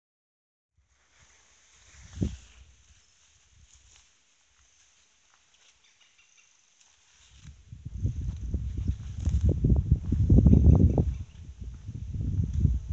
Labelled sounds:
European Green Woodpecker (Picus viridis)
- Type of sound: alarm call
- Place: Viborg, Viborg Municipality, Central Denmark Region, Denmark
- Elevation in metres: 60
- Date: 2015-08-28 12:30